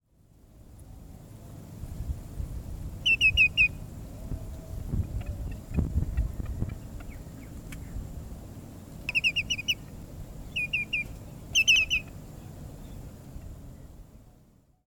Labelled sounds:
Common Greenshank (Tringa nebularia)
- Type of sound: alarm call
- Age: adult
- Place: Kuala Rompin, Pahang, Malaysia
- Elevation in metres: 10
- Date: 2022-11-26 12:30
- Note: about 10 individual